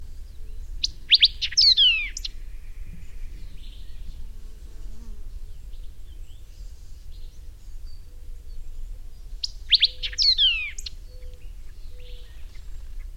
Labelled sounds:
White-eyed Vireo (Vireo griseus)
- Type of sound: song
- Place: General Bravo, Nuevo León, Mexico
- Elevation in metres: 260
- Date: 2017-07-16 08:30